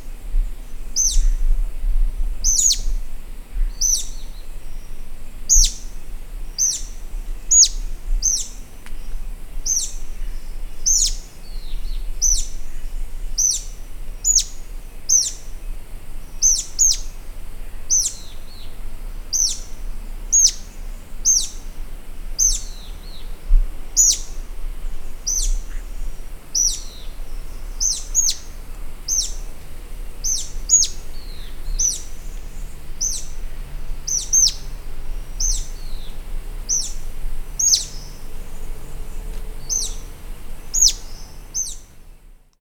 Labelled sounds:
Grey-bellied Spinetail (Synallaxis cinerascens)